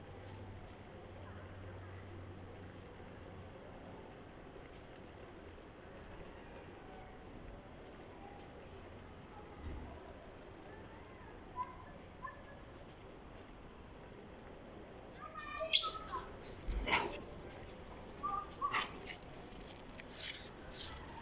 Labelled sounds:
Compact Weaver (Ploceus superciliosus)